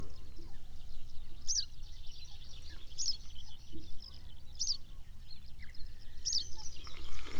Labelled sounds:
Pallas's Reed Bunting (Emberiza pallasi)
- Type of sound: call
- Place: Högönö-Taranaiin-Hüree, Rashaant, Bulgan, Mongolia
- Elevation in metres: 1300
- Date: 2023-06-02 06:06